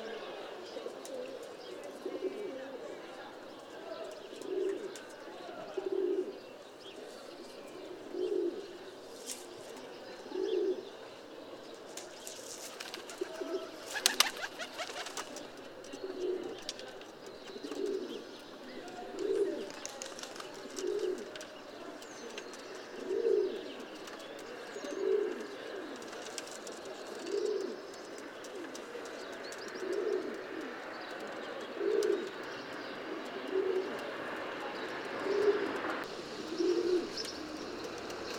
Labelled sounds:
Rock Dove (Columba livia)
- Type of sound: song